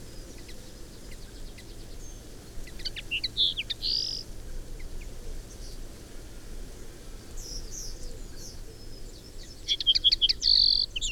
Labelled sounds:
Common Linnet (Linaria cannabina)